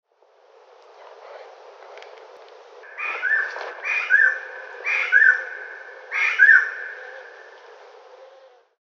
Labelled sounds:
Bearded Wood Partridge (Dendrortyx barbatus)
- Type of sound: call
- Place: Sierra de Ocotitlan, Mexico
- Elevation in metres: 1340
- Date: 2016-03-01 12:30
- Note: Very close but still not seen